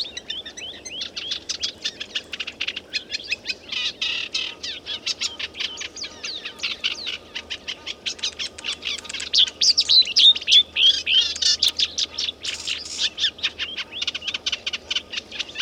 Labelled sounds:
African Reed Warbler (Acrocephalus baeticatus)
- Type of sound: song